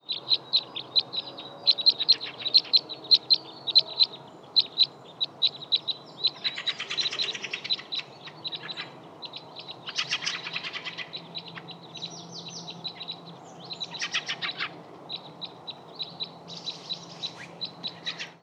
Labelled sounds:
Red Crossbill (Loxia curvirostra)
- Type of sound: flight call
- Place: Lövöudden Södra, Umeå Municipality, Västerbottens län, Sweden
- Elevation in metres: 0
- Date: 2021-11-05 09:00